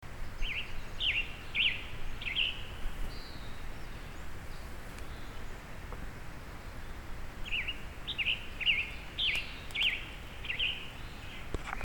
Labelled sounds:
Flame-colored Tanager (Piranga bidentata)
- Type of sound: song
- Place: Ramsey Canyon, Cochise County, Arizona, United States
- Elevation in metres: 1900
- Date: 2016-07-31 09:30